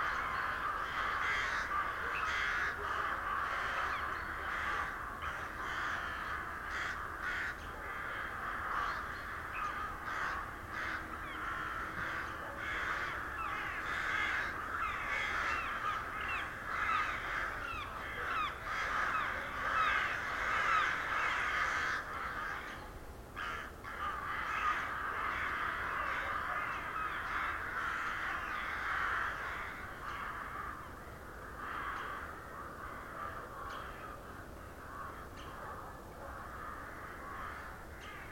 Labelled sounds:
Rook (Corvus frugilegus)